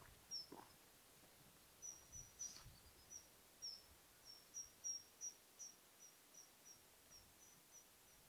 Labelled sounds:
Rufous Treecreeper (Climacteris rufus)
- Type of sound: call
- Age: adult
- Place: Dryandra, Shire of Cuballing, Western Australia, Australia
- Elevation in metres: 340
- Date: 2024-01-25 16:00
- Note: Several birds calling from trees beside the track